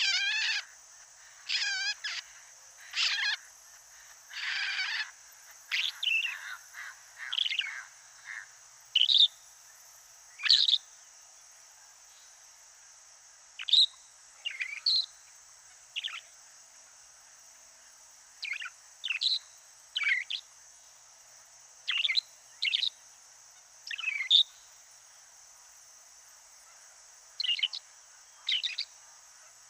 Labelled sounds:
Loggerhead Shrike (Lanius ludovicianus)
- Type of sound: song